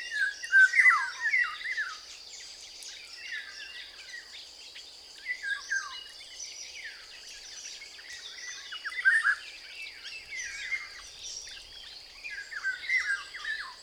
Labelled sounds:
Eurasian Golden Oriole (Oriolus oriolus)